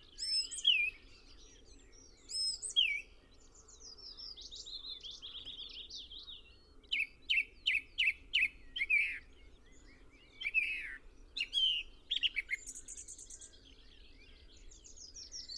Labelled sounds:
Song Thrush (Turdus philomelos)
- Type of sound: song